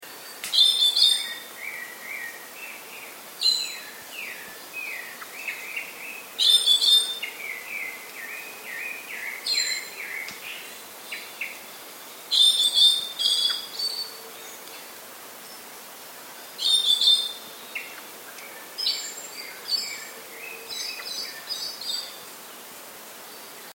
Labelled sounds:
Blacksmith Thrush (Turdus subalaris)
- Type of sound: call
- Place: Parque Estadual Vila Rica do Espírito Santo, Fênix, Paraná, Brazil
- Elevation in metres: 340
- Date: 2012-09-07
- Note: Não avistada/unseen